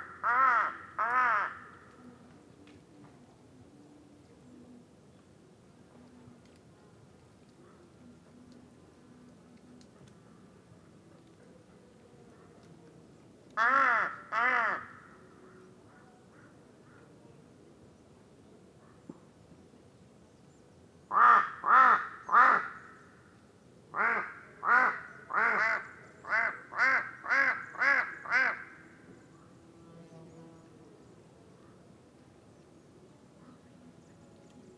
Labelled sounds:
Large-billed Crow (Corvus macrorhynchos)
- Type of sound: call